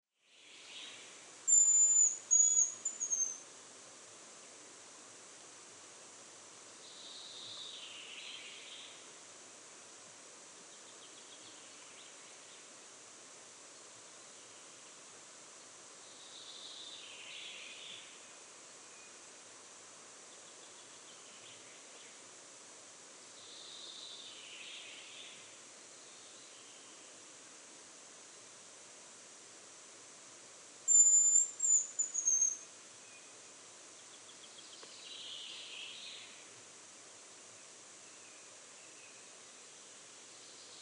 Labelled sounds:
Hazel Grouse (Tetrastes bonasia)
- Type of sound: song
- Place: north of Fälaren, Tierp, Uppland, Sweden
- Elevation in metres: 60
- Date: 2013-05-04 05:20